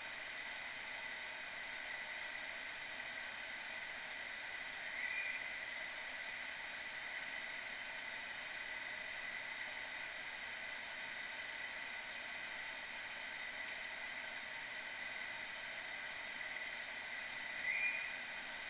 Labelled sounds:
American Barn Owl (Tyto furcata)
- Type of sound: call, flight call
- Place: Hamlet of Etna, Town of Dryden, Tompkins County, New York State, United States
- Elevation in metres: 320
- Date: 2015-05-19 03:32
- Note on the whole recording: This recording is of a flyover Barn Owl, a rare bird for Upstate, NY, calling every 13-16 seconds, while flying over Etna, NY. This is a recording made using a rooftop-mounted Bill Evans-style "flowerpot microphone". It is a weather resistant microphone to allow for recording night migrating bird calls, even when it rains. Overnight, we received a substantially heavy downpour of rain (nearly 2") and the water was sitting in the plastic-wrapped microphone dish, attenuating all signals. Even though the sounds are somewhat distorted and attenuated, due to the water in the dish, the repeat times, cadence, and timbre of the calls are consistent for Barn Owl. The program used to acquire and record the sounds from the microphone is Raven Pro 1.5 from the Bioacoustics Research Program at the Cornell Lab of Ornithology, and was run on a Macbook Pro with OS X Mavericks